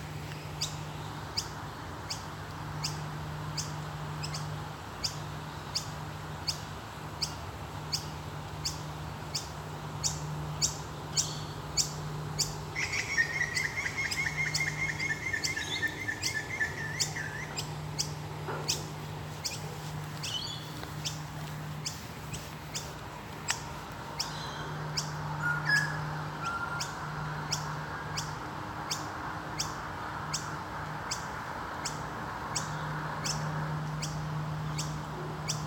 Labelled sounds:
Noisy Miner (Manorina melanocephala)
- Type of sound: begging call